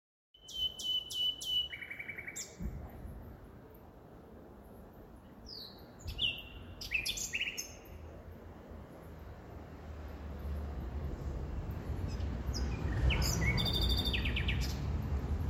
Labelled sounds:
Common Nightingale (Luscinia megarhynchos)
- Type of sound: song
- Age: adult
- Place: San Giovanni in Fiore, Provincia di Cosenza, Calabria, Italy
- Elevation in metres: 950
- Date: 2020-06-20 23:55